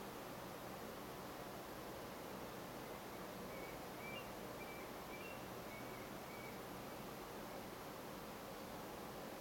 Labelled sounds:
Eurasian Stone-curlew (Burhinus oedicnemus)
- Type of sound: song
- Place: Burjassot, Valencia, Spain
- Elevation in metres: 40
- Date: 2020-03-30 00:30